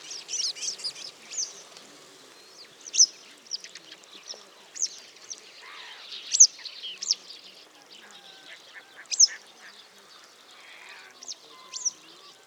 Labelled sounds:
Western Yellow Wagtail (Motacilla flava)
- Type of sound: flight call
- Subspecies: leucocephala
- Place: Durgun, Khovd, Mongolia
- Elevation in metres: 1200
- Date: 2022-09-03 09:00